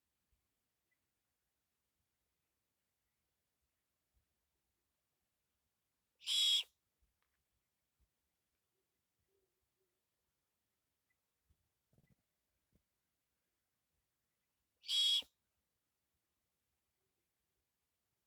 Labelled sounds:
Great Horned Owl (Bubo virginianus)
- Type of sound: call